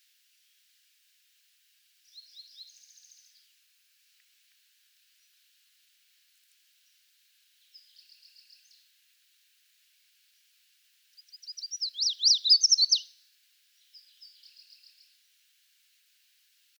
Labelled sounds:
Red-faced Warbler (Cardellina rubrifrons)
- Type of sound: song